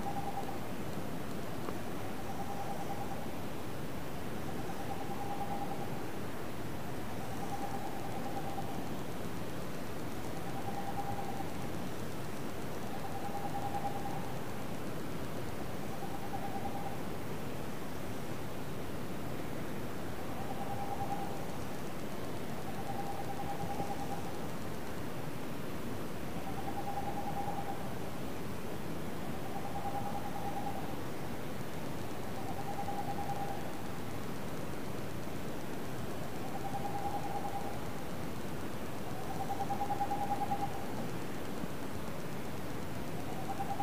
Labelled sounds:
Boreal Owl (Aegolius funereus)
- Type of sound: song